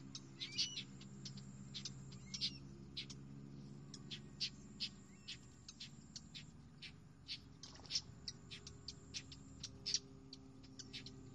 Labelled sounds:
Black-headed Weaver (Ploceus melanocephalus)